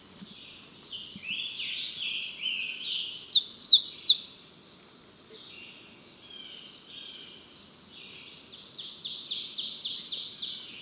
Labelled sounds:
Black-throated Blue Warbler (Setophaga caerulescens)
- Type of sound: song
- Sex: male
- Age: adult
- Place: Cow Path Lane, Hollis, Hillsborough County, New Hampshire, United States
- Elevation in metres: 90
- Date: 2021-05-23 06:30